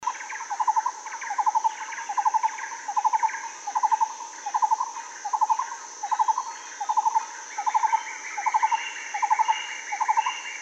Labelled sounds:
Green-eared Barbet (Psilopogon faiostrictus)
- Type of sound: song
- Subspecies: faiostrictus
- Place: Cát Tiên National Park, Tân Phú, Dong Nai, Vietnam
- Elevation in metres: 140
- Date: 2014-03-14 07:01